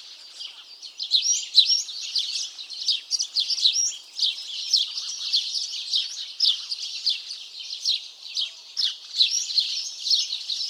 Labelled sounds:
Spanish Sparrow (Passer hispaniolensis)